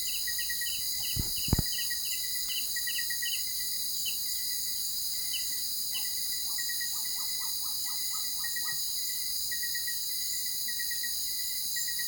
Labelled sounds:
Bates's Nightjar (Caprimulgus batesi)
- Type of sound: song